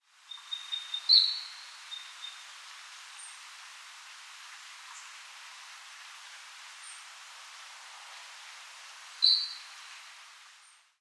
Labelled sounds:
White-throated Treecreeper (Cormobates leucophaea)
- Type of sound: call
- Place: Mount Kuring-gai, New South Wales, Australia
- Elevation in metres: 20
- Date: 2013-07-02 15:00
- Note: Calling irregularly along a tidal swamp creek. EDIT 1-4-2015: initially identified as Buff-banded Rail, I changed the ID to W-t Treecreeper based on suggestion on the XC forum. Recording modified; high-pass filtering, noise removal